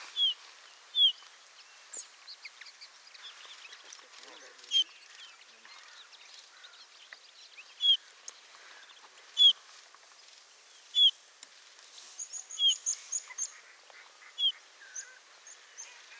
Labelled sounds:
Eurasian Bullfinch (Pyrrhula pyrrhula)
- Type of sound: flight call
- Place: Saint-Quentin-en-Tourmont, Somme, Hauts-de-France, France
- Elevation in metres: 10
- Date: 2020-10-17 07:30